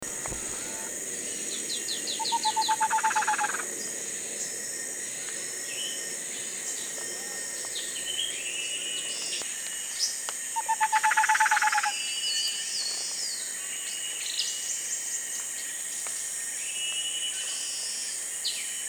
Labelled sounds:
Chestnut-winged Babbler (Cyanoderma erythropterum)
- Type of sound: song
- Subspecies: erythropterum
- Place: Johor, Panti Forest Reserve, Bunker Trail, cKm5, Malaysia
- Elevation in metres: 50
- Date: 2012-12-08 09:46